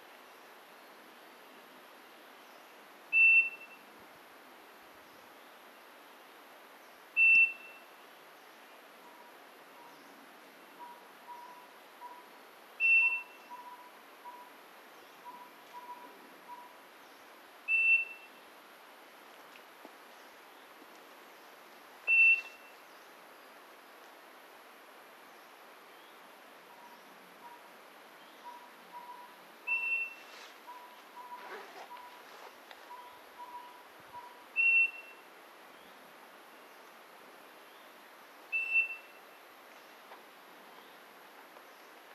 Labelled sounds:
Short-tailed Scimitar Babbler (Napothera danjoui)
- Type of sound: call